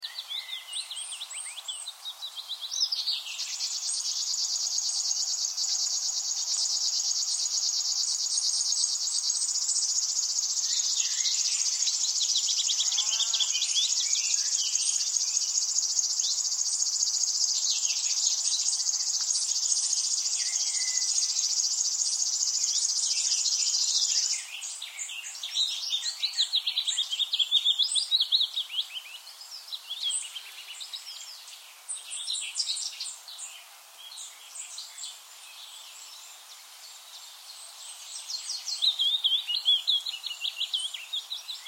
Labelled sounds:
River Warbler (Locustella fluviatilis)
- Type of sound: song
- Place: Schoonloo, Midden-Drenthe, Drenthe, Netherlands
- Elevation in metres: 20
- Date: 2012-06-01 17:00
- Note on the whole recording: Making weird acceleration